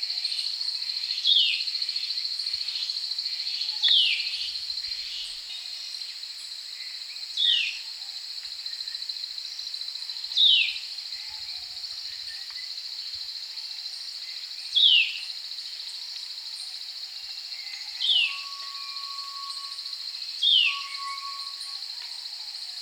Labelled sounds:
White-winged Shrike-Tanager (Lanio versicolor)
- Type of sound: call